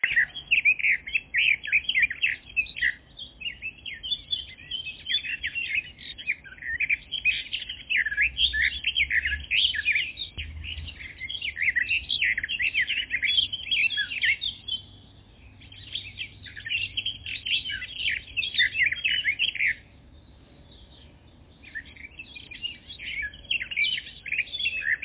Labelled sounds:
Garden Warbler (Sylvia borin)
- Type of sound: song
- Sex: male
- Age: adult
- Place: Portlick, Co. Westmeath, Ireland
- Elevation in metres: 40
- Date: 2022-06-09 07:00